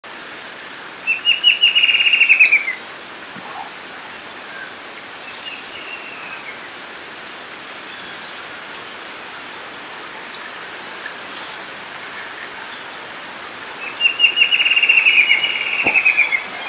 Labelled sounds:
Rufous-margined Antwren (Herpsilochmus rufimarginatus)
- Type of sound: song
- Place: Florianópolis, Pousada sitio dos tucanos, Santa Catarina, Brazil
- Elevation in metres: 20
- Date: 2018-04-12 10:18